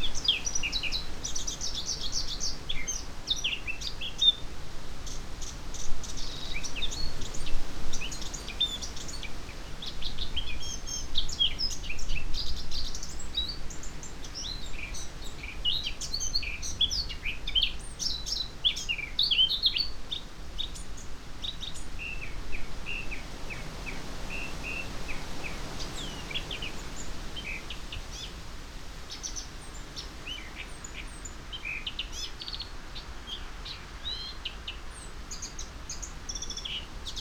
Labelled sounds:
Eurasian Blackcap (Sylvia atricapilla)